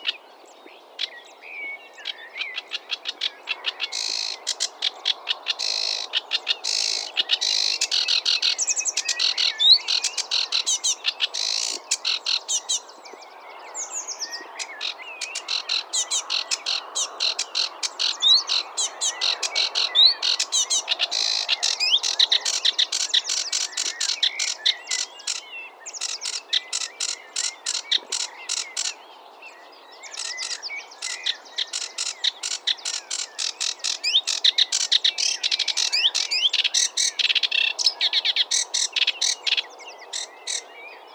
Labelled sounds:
Sedge Warbler (Acrocephalus schoenobaenus)
- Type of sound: song